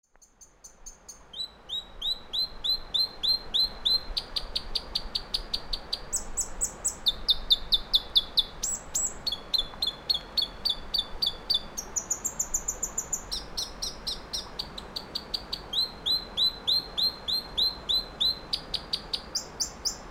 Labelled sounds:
South Island Robin (Petroica australis)
- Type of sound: song
- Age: adult
- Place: Pupu Hydro Walkway, Golden Bay, Tasman, New Zealand
- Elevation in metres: 160
- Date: 2015-10-10 10:00
- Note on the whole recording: Recorded on the Waterace Walk, Takaka, Golden Bay. The South Island sub-species of the NZ Robin. There is the sound of the water-race in the background